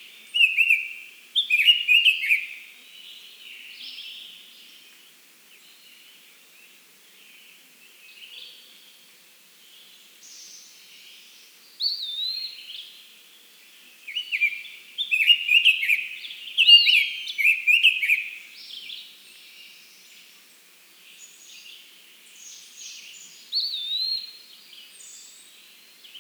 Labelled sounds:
Summer Tanager (Piranga rubra)
- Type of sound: song